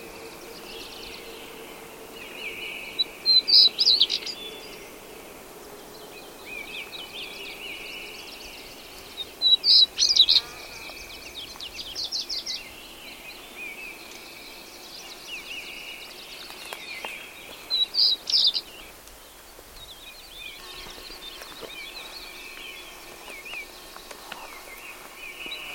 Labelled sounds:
White-bellied Redstart (Luscinia phaenicuroides)
- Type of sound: song
- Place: Jiuzhaigou, China
- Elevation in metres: 2300
- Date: 2015-05-29 12:00